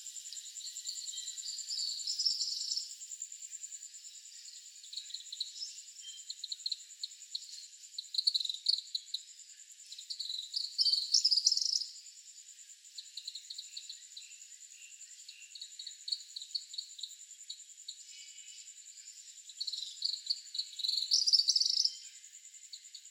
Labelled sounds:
Tropical Kingbird (Tyrannus melancholicus)
- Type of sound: vesper calling